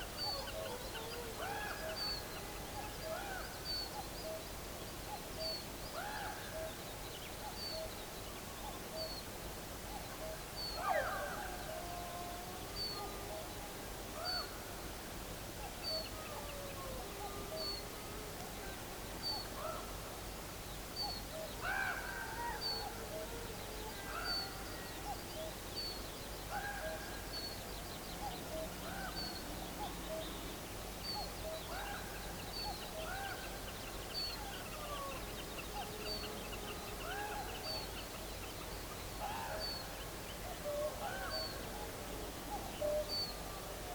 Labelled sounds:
Common Chiffchaff (Phylloscopus collybita)